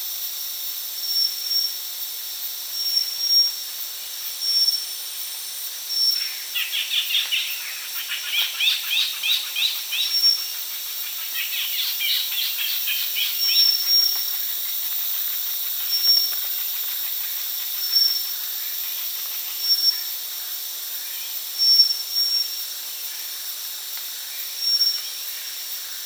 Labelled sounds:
White-crowned Forktail (Enicurus leschenaulti)
- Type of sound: call